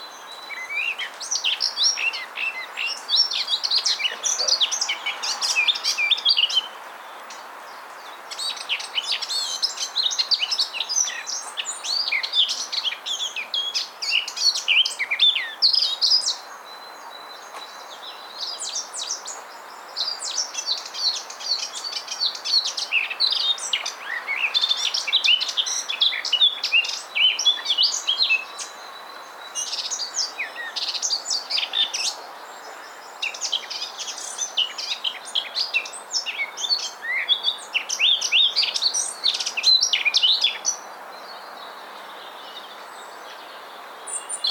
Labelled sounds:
Eurasian Blackcap (Sylvia atricapilla)
- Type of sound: song
- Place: Ballincollig, Cork, County Cork, Ireland
- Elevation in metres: 10
- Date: 2018-04-20 14:48